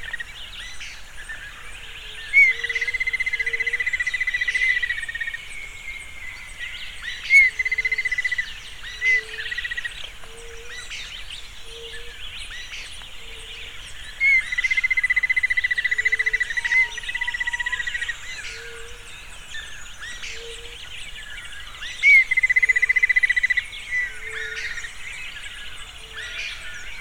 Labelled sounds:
Northern White-fringed Antwren (Formicivora intermedia)
- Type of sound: call?